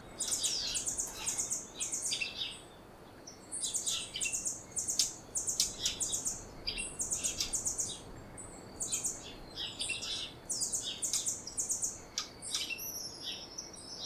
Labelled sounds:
Glittering-throated Emerald (Chionomesa fimbriata)
- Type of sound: song